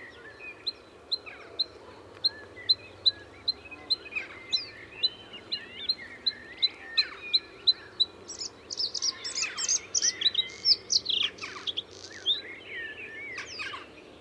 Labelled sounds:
Bluethroat (Luscinia svecica)
- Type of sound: song